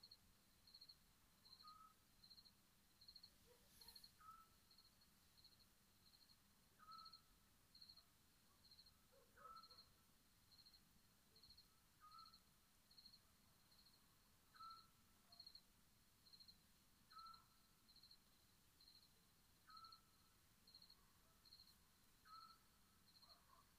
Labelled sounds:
Eurasian Scops Owl (Otus scops)
- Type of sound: call